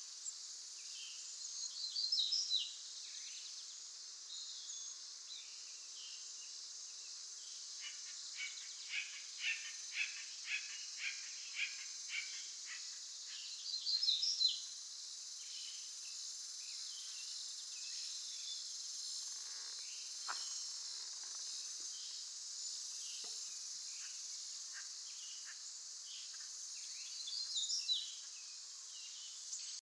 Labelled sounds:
Black-throated Grey Warbler (Setophaga nigrescens)
- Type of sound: song